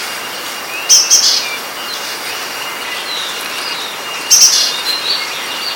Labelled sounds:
White-bellied Erpornis (Erpornis zantholeuca)
- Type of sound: call
- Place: Dima Hasao, Assam, India
- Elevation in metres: 750
- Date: 2013-11-10 09:30